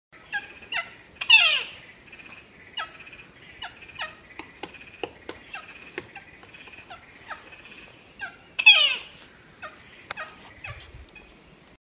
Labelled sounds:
Magellanic Woodpecker (Campephilus magellanicus)
- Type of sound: call
- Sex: female
- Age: adult
- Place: Parque Alerce Andino, Chile
- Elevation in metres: 160
- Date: 2019-02-06 18:00
- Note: Carpintera hembra vocaliza mientras martilla árbol, el macho se encontraba en otro árbol a poca distancia